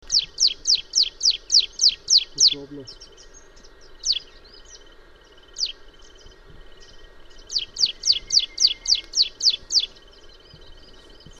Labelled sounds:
Rufescent Prinia (Prinia rufescens)
- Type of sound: song
- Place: Ghosu Bird Sanctuary, Nagaland, India
- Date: 2005-12-29